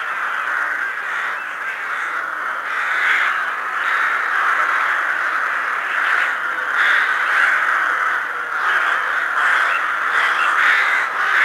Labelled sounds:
Rook (Corvus frugilegus)
- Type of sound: call